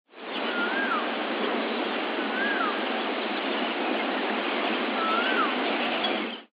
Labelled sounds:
Asian Koel (Eudynamys scolopaceus)
- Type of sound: song
- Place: Sihcao Wetlands, Taiwan
- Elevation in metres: 10
- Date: 2007-05-05 11:30